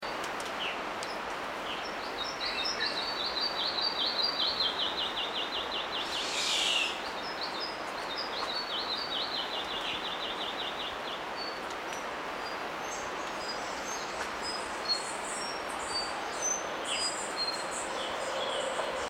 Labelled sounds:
Yellowish-streaked Honeyeater (Ptiloprora meekiana)
- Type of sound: call
- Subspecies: meekiana
- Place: "Ambua Lodge" area, Southern Highlands Province, Papua New Guinea
- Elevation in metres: 2080
- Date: 1996-08-11